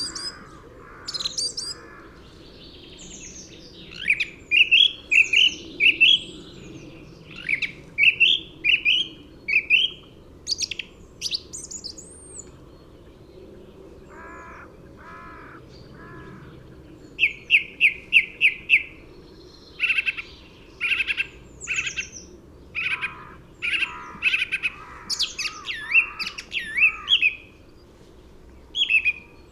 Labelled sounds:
Song Thrush (Turdus philomelos)
- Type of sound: song